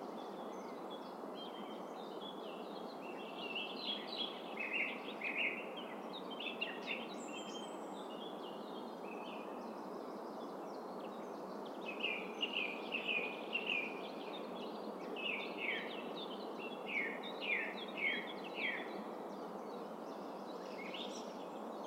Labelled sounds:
Song Thrush (Turdus philomelos)
- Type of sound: song